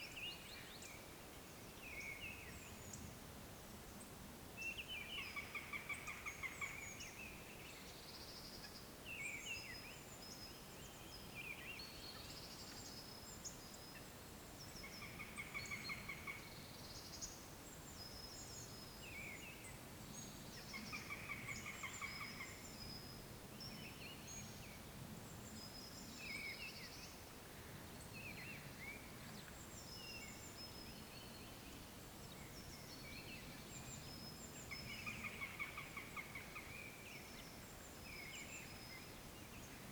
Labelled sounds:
Eurasian Jay (Garrulus glandarius)